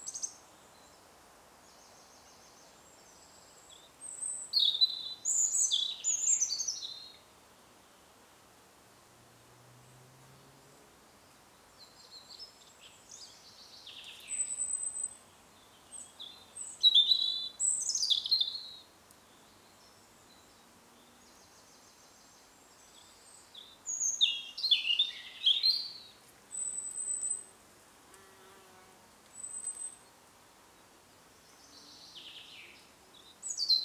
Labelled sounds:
European Robin (Erithacus rubecula)
- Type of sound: song